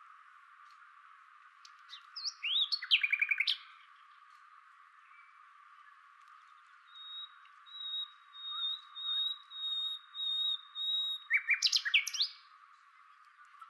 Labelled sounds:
Common Nightingale (Luscinia megarhynchos)
- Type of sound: song